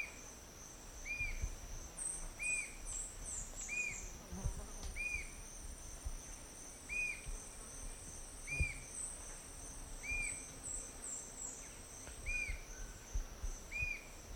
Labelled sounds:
Yellow-billed Jacamar (Galbula albirostris)